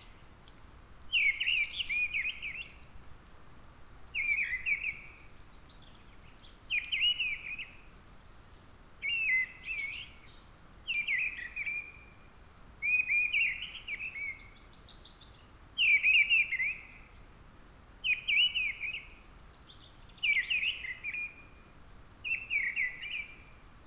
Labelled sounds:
Mistle Thrush (Turdus viscivorus)
- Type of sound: song